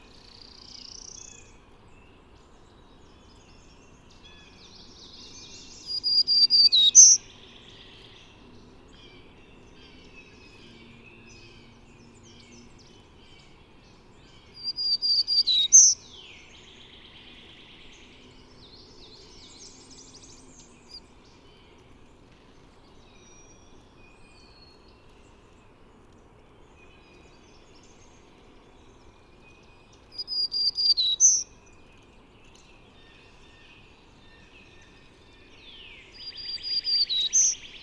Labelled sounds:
Black-throated Green Warbler (Setophaga virens)